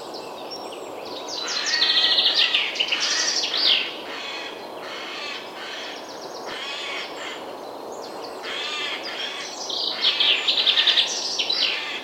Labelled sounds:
Eurasian Jay (Garrulus glandarius)